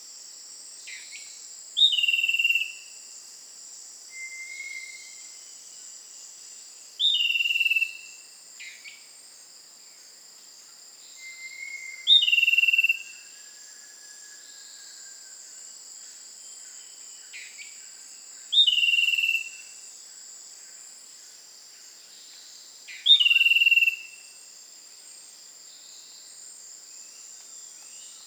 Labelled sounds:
White-breasted Wood Wren (Henicorhina leucosticta)
- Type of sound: song
- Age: adult
- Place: Pueblo Nuevo, Mitú, Colombia
- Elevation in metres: 200
- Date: 2023-03-07 7:58